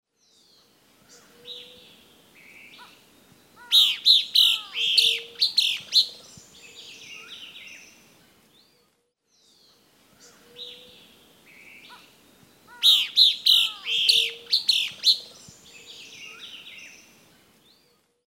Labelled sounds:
Pacific Elaenia (Myiopagis subplacens)
- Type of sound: call
- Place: Reserva Natural La Ceiba (Zapotillo - Loja) Cabeza de Toro, Ecuador
- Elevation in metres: 460
- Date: 2014-02-14 07:00
- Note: I repeat the same record two times